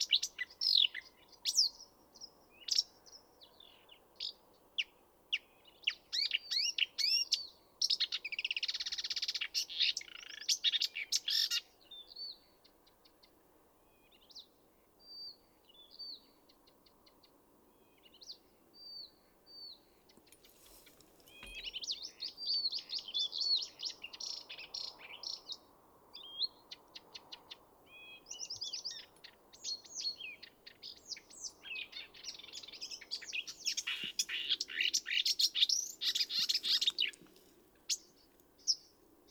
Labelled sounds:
Marsh Warbler (Acrocephalus palustris)
- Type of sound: song